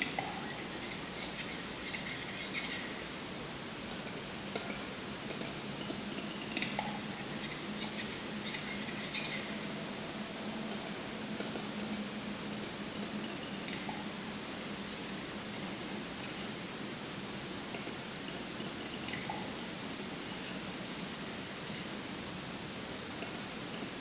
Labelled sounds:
Western Capercaillie (Tetrao urogallus)
- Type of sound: song